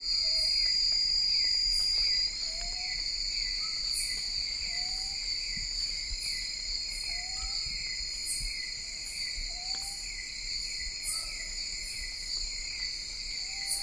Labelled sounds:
Sunda Frogmouth (Batrachostomus cornutus)
- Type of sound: song
- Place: Siberut Selatan, Kabupaten Kepulauan Mentawai, Sumatera Barat, Indonesia
- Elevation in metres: 30
- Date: 2018-03-06 21:34
- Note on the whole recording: Unseen sounds at night. Two hooting/tooting sounds on this cut, but I'm not entirely convinced that they're birds. Just one call half way through that is of Sunda Frogmouth, the rest of the calls are unknown, probably a frog